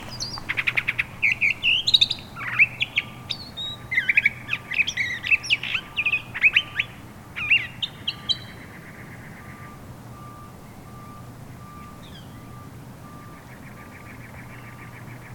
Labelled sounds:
Curve-billed Thrasher (Toxostoma curvirostre)
- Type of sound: song
- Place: Biosphere 2, Pinal County, Arizona, United States
- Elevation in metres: 1200
- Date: 2018-02-16 08:14
- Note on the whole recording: Recorded at a range of about 25 meters and about 200 meters from the Biosphere 2 casitas. Equipment: Sony PCM-M10 recorder and a Sennheiser ME67 microphone. Edits: trimmed and normalized to -3 dB